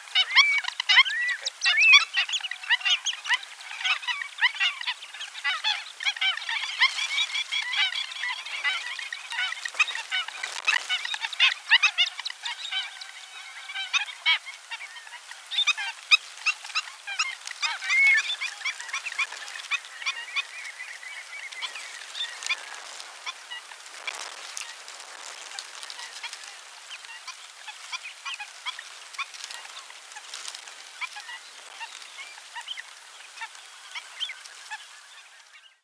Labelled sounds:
Black-winged Stilt (Himantopus himantopus)
- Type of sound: call, flight call
- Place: Sungai Raya, Kabupaten Aceh Timur, Aceh, Indonesia
- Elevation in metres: 0
- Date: 2019-10-20 09:00